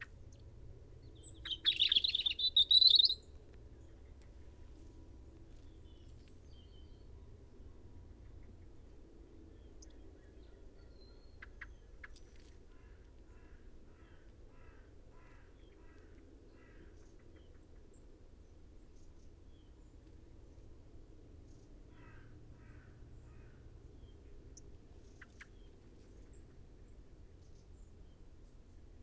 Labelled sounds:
European Robin (Erithacus rubecula)
- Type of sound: song
- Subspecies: melophilus
- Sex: male
- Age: adult
- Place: Ryedale District (near West Lutton), North Yorkshire, England, United Kingdom
- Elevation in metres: 90
- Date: 2010-10-10 07:07